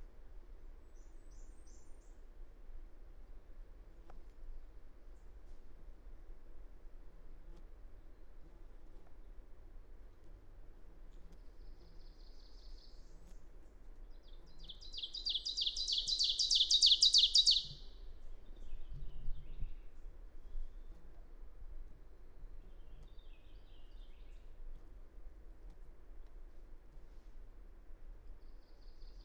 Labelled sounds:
Ovenbird (Seiurus aurocapilla)
- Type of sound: song